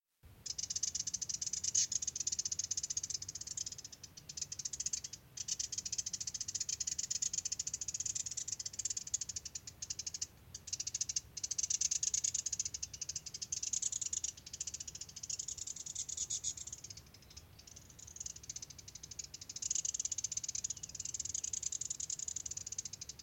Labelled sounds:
Sardinian Warbler (Curruca melanocephala)
- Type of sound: alarm call
- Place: Reguengo do Fetal, Batalha, Leiria, Portugal
- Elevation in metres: 170
- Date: 2020-07-24 07:00